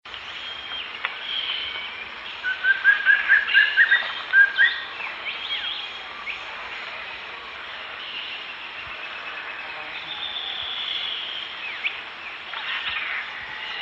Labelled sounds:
Wing-barred Piprites (Piprites chloris)
- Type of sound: song
- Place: Parque Estadual Chandless, Santa Rosa do Purus, Acre, Brazil
- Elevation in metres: 260
- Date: 2008-08-03 8:36
- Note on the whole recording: DCB 622-9c